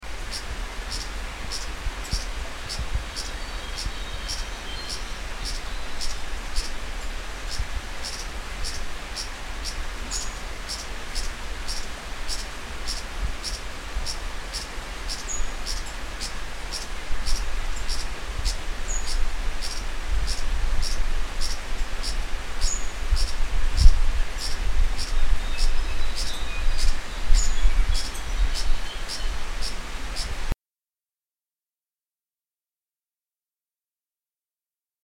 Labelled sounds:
Green-throated Mountaingem (Lampornis viridipallens)
- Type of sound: song
- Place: Mexico, Chiapas El Triunfo
- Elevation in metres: 1900
- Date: 2012-02-26